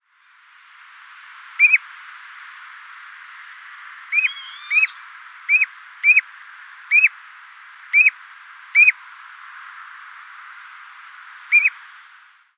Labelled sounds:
Common Ringed Plover (Charadrius hiaticula)
- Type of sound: alarm call, call
- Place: Eidsbotn, Levanger, Nord-Trøndelag, Norway
- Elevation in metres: 0
- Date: 2015-08-12 08:00